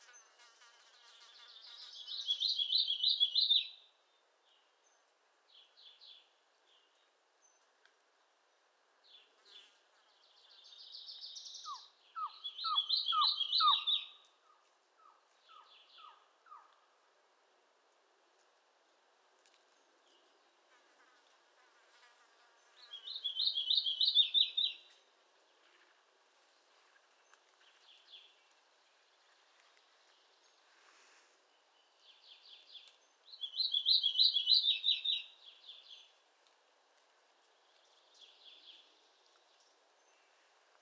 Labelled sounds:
Mountain Trogon (Trogon mexicanus)